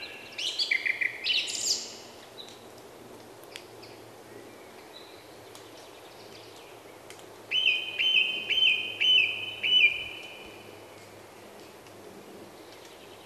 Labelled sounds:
Song Thrush (Turdus philomelos)
- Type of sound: song